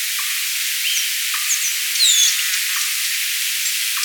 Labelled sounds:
Rock Martin (Ptyonoprogne fuligula)
- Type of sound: call
- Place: Suni camp, Chita Forest, southern Udzungwa Scarp, Tanzania
- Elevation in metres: 1502
- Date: 2019-07-15 14:47